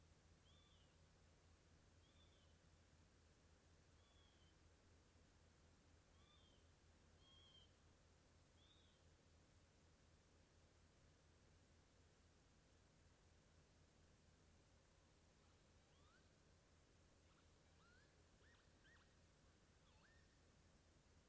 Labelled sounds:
Northern Lapwing (Vanellus vanellus)
- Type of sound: call, song
- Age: adult
- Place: Isle of Rum, Scotland, United Kingdom
- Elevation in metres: 10
- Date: 2021-03-18 22:17
- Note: Nocturnal call and display